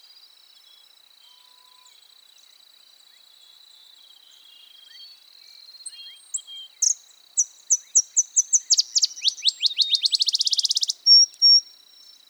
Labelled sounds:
Botteri's Sparrow (Peucaea botterii)
- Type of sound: song